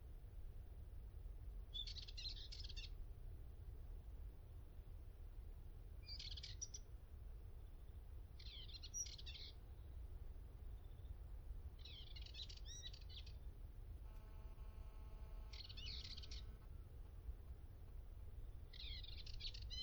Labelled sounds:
Dartford Warbler (Curruca undata)
- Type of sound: song